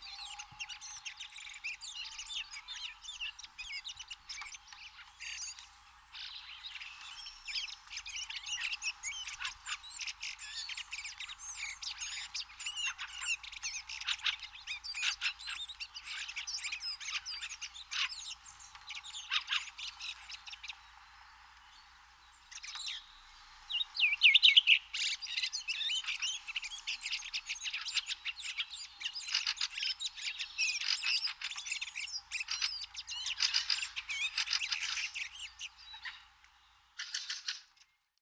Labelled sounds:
Redwing (Turdus iliacus)
- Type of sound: song